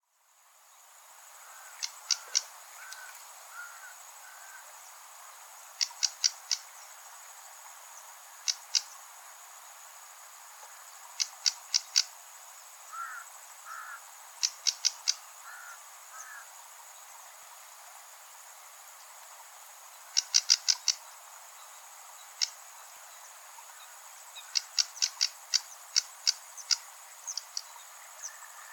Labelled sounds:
Black-browed Reed Warbler (Acrocephalus bistrigiceps)
- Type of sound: call
- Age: adult
- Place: Chui Chak Paddyfields, Perak, Malaysia
- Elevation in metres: 20
- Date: 2024-01-06 07:30